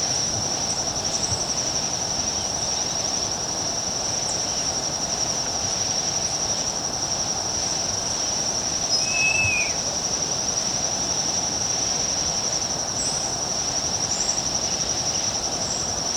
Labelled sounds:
Scaled Fruiteater (Ampelioides tschudii)
- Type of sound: song